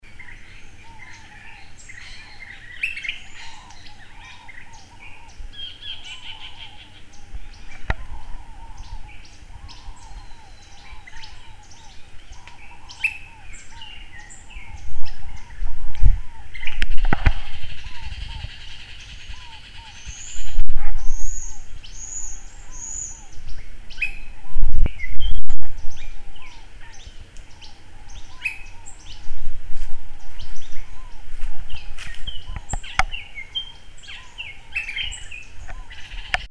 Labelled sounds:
Western Kingbird (Tyrannus verticalis)
- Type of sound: call
- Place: Colima, Cuscatlan, El Salvador
- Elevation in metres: 260
- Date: 2012-12-20
- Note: Very noisy. Pip like calls